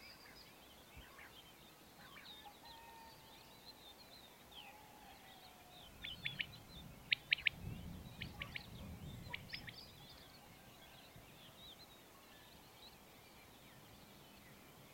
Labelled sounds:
Common Quail (Coturnix coturnix)
- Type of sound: song